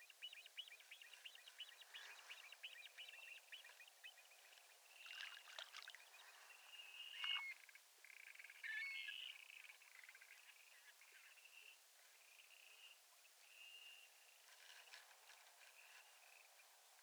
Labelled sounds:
Clark's Grebe (Aechmophorus clarkii)
- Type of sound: call